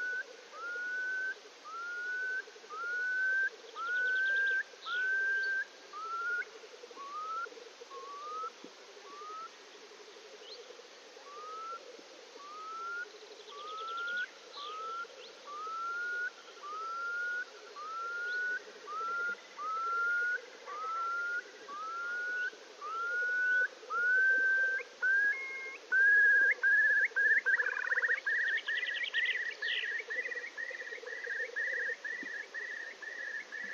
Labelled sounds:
Eurasian Whimbrel (Numenius phaeopus)